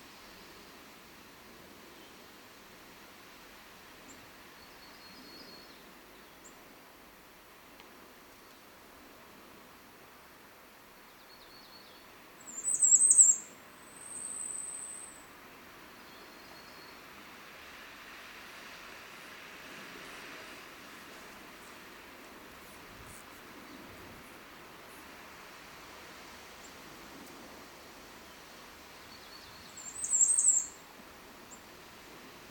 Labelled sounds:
Bay-breasted Warbler (Setophaga castanea)
- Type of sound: song